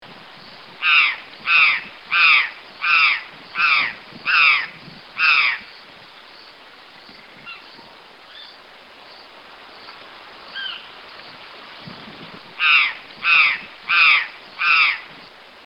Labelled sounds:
Curl-crested Jay (Cyanocorax cristatellus)
- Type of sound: call
- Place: Barroca - Serra da Moeda MG, Brazil
- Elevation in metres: 1037
- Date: 2007-02-07 8:00
- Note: Alarm